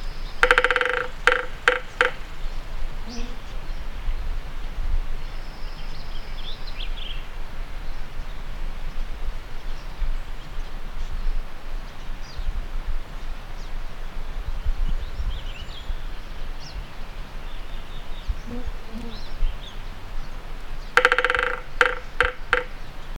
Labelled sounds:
Williamson's Sapsucker (Sphyrapicus thyroideus)
- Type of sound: drumming